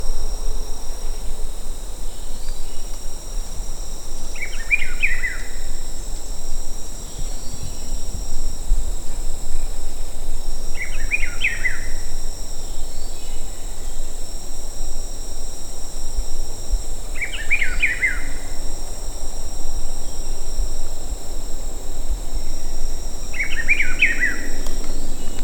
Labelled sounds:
Rufous-browed Peppershrike (Cyclarhis gujanensis)
- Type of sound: song
- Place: Lagos de Montebello, Chiapas, Mexico
- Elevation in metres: 1600
- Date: 2007-06-16 10:00